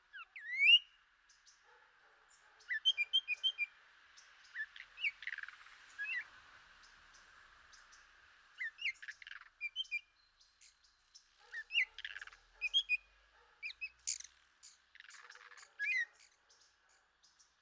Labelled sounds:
Blue Mockingbird (Melanotis caerulescens)
- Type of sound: song